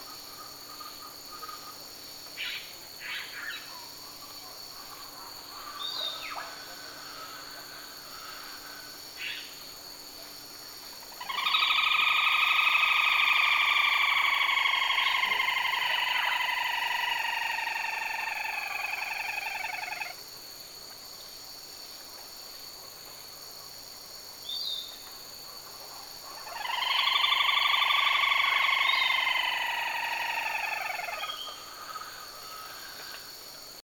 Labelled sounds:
Black-banded Crake (Laterallus fasciatus)
- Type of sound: song